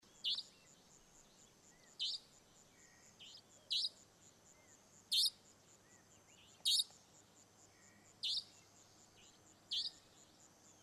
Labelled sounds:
Savanna Nightjar (Caprimulgus affinis)
- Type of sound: song
- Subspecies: stictomus
- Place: Hongye River, Ruisui Township, Hualien County, Taiwan
- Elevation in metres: 100
- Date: 2012-03-28 18:25
- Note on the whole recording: chorus of up to 5 individuals